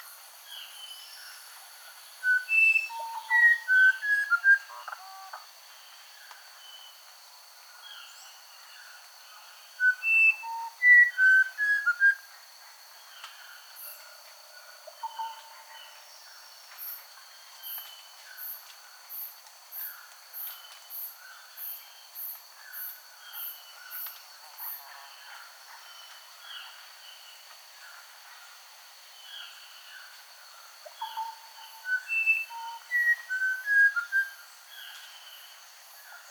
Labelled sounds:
Musician Wren (Cyphorhinus arada)
- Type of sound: song
- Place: Napo: V.Sumaco: 1 km S "Wild Sumaco Lodge", Ecuador
- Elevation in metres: 1500
- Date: 2017-10-11 14:30